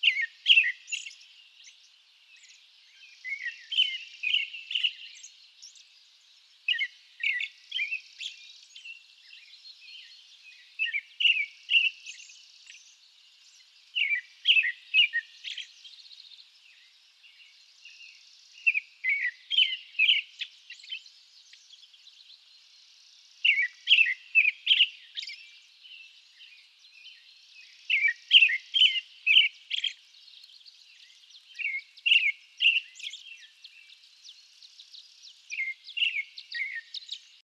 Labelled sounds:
American Robin (Turdus migratorius)
- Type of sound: song